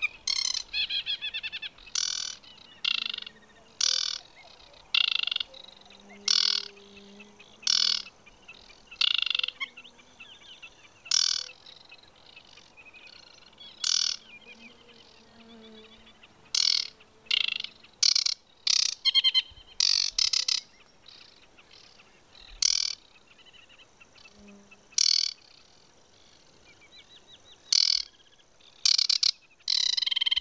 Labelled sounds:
Aquatic Warbler (Acrocephalus paludicola)
- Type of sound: song